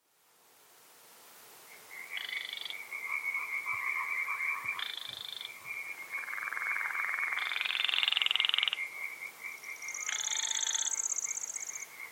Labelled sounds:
Baillon's Crake (Zapornia pusilla)
- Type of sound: song
- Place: Tunka wetlands, Tunkinsky District, Buryatia, Russian Federation
- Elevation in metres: 750
- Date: 2019-06-08 23:00
- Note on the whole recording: Several birds